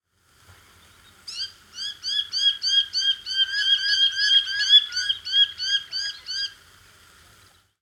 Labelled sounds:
Yellow-throated Miner (Manorina flavigula)
- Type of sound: call
- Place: Bowra Station, near Cunnamulla, Queensland, Australia
- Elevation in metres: 200
- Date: 2018-08-20 08:30